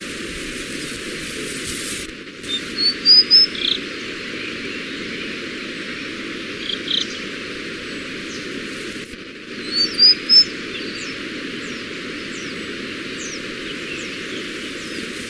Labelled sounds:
Little Pied Flycatcher (Ficedula westermanni)
- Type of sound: call
- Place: Mount Kitanglad, Mindanao, Philippines
- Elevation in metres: 2500
- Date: 2015-01-21 09:00